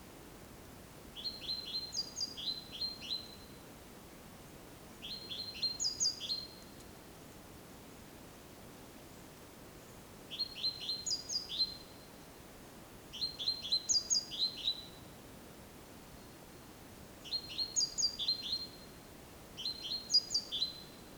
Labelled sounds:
Great Tit (Parus major)
- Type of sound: song